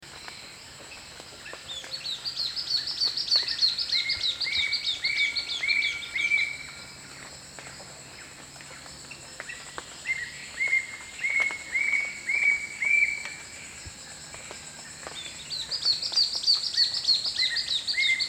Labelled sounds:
Spot-backed Antbird (Hylophylax naevius)
- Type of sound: song
- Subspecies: ochraceus
- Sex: male
- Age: adult
- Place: Parauapebas, Pará, Brazil
- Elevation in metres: 500
- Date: 2020-10-17 06:30